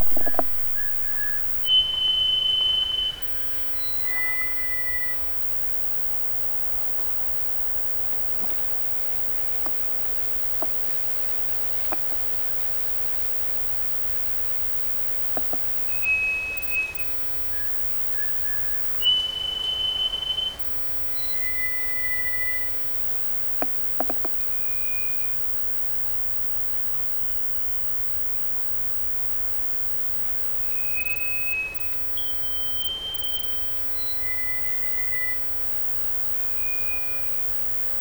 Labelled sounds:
Rufous-throated Solitaire (Myadestes genibarbis)
- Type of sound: song
- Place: Cachote, Barahona, Dominican Republic
- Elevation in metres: 1200
- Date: 2013-10-31 12:21